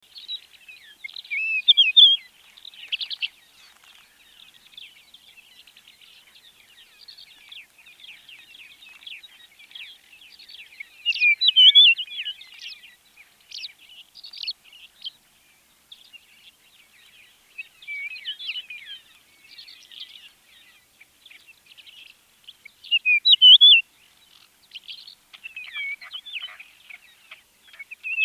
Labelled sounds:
Red-winged Lark (Mirafra hypermetra)
- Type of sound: song
- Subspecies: gallarum
- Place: Aledeghe WIldlife Reserve, Ethiopia
- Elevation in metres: 800
- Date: 2014-12-26 06:30
- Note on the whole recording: natural vocalization; songs from a bird on the ground in heavily grazed, open grasslands